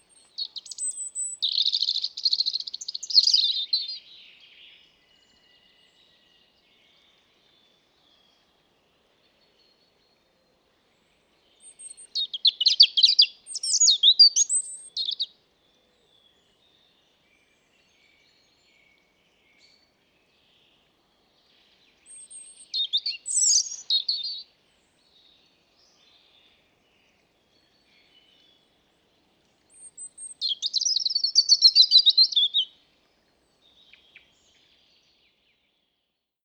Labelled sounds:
European Robin (Erithacus rubecula)
- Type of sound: song